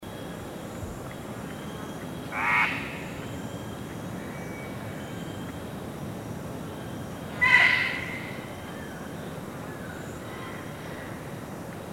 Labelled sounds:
Eclectus Parrot (Eclectus roratus)
- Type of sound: call
- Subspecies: solomonensis
- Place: Tawaitara 3 km E Kirakira, Makira, Solomon Islands
- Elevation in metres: 20
- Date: 2006-11-24 07:05
- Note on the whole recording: Tape ref. B 290-299